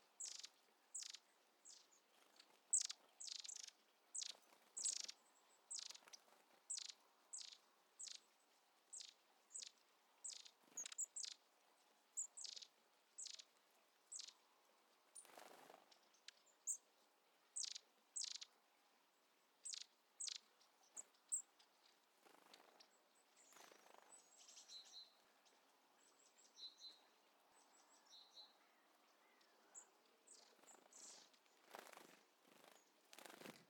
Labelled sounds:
Long-tailed Tit (Aegithalos caudatus)